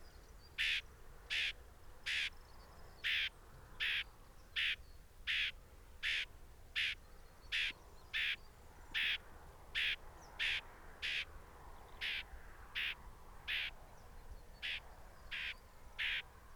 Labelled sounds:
Common Whitethroat (Curruca communis)
- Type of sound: call